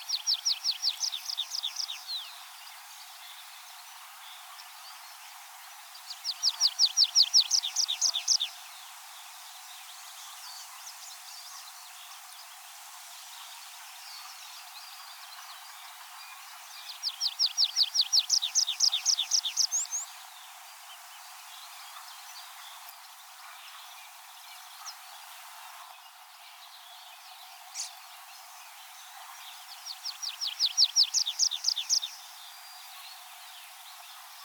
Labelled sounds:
Tree Pipit (Anthus trivialis)
- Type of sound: song